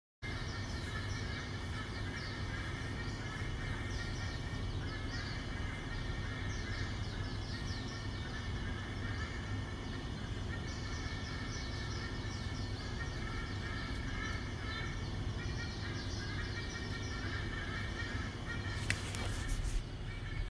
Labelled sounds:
White-bellied Sea Eagle (Haliaeetus leucogaster)
- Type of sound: call
- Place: Blk 55 (near Singapore), Singapore
- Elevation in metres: 20
- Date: 2020-02-01 06:30